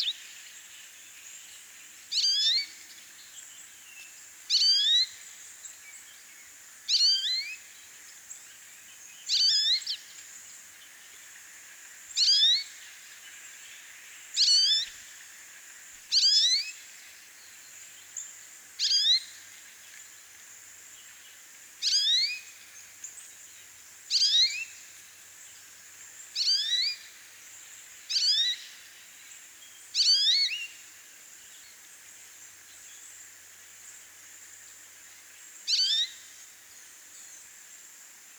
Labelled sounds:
American Goldfinch (Spinus tristis)